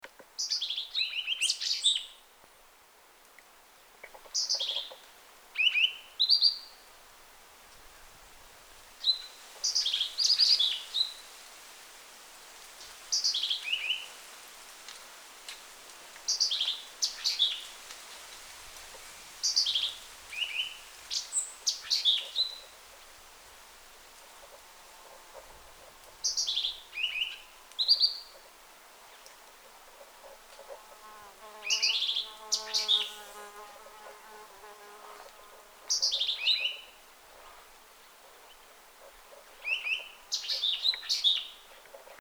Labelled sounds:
Yellow-throated Euphonia (Euphonia hirundinacea)
- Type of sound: song
- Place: Cañon del Sumidero, Chiapas, Mexico
- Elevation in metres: 1200
- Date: 2015-03-21 10:33